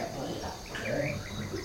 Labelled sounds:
Little Nightjar (Setopagis parvula)
- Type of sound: song
- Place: Feijó, Acre - Gleba Afluente, Brazil
- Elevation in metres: 220
- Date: 2017-08-19 05:20